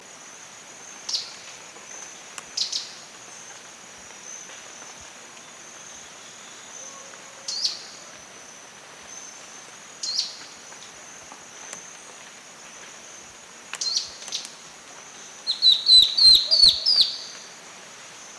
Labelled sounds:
Black-throated Antbird (Myrmophylax atrothorax)
- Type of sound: call
- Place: km 88 area, Bolivar, Venezuela
- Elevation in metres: 100
- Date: 2002-07-25 07:00
- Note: ID certainty 100%. (Archiv. tape 152 side B track 4 seq. A)